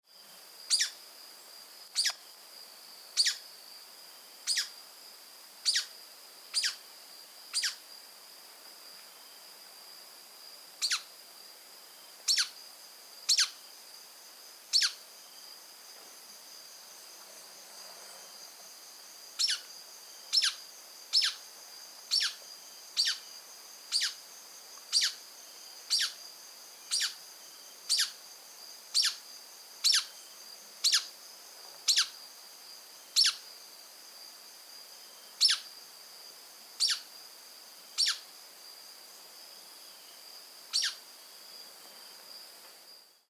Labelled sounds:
Golden-crowned Flycatcher (Myiodynastes chrysocephalus)
- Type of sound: call
- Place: RNA Arrierito Antioqueño, Anorí, Antioquia, Colombia
- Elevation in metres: 1200
- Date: 2017-01-22 17:23